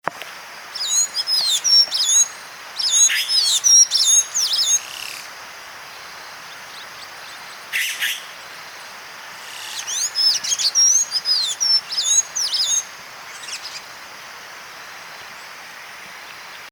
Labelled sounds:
Golden-chevroned Tanager (Thraupis ornata)
- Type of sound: song
- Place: Cachoeiras de Macacu, Rio de Janeiro, Brazil
- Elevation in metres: 280
- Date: 2017-08-29 09:00
- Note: Pair of birds foraging together in large trees in an open pasture, near forest. About 30ft away